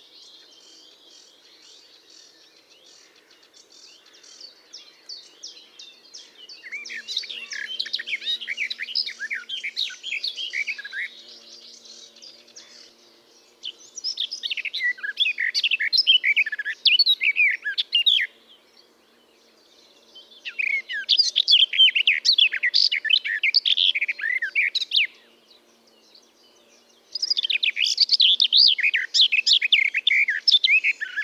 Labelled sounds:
Garden Warbler (Sylvia borin)
- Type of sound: song